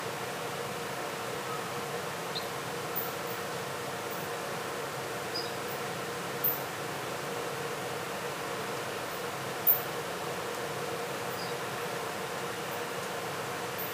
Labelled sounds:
Ortolan Bunting (Emberiza hortulana)
- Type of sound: nocturnal flight call
- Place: Montpellier, Hérault, Occitanie, France
- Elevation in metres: 40
- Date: 2023-08-22 02:28